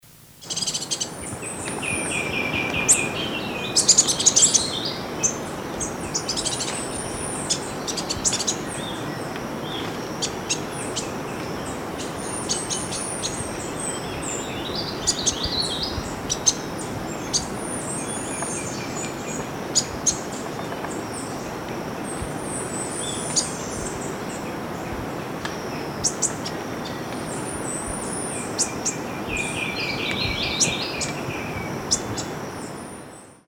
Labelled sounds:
Metallic-green Tanager (Tangara labradorides)
- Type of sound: call
- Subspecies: labradorides
- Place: Carchi: Chilma, Ecuador
- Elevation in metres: 1935
- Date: 2002-02-05 07:50